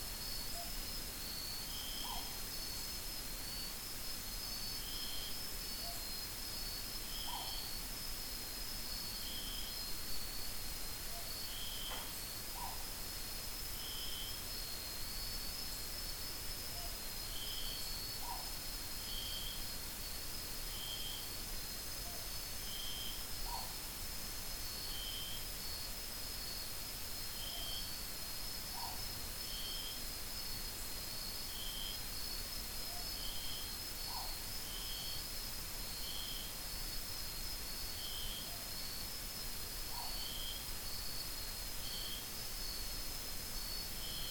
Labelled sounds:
Luzon Hawk-Owl (Ninox philippensis)
- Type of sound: call